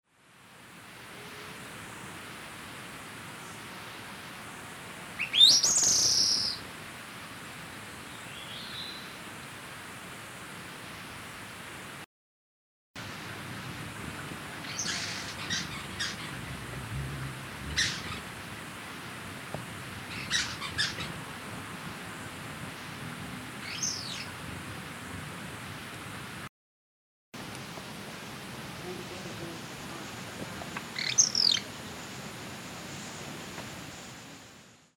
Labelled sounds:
Yellow-bellied Chat-Tyrant (Silvicultrix diadema)
- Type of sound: call, calls
- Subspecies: gratiosa
- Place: Cotopaxi: Costa Azul, Ecuador
- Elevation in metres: 2430
- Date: 1998-09-27 10:50